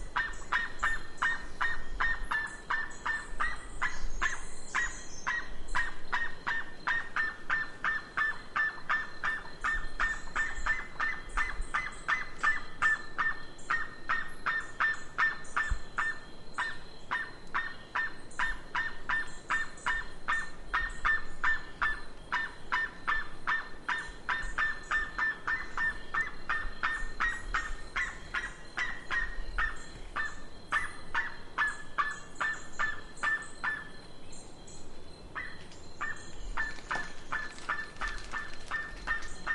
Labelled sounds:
Cauca Guan (Penelope perspicax)
- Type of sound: call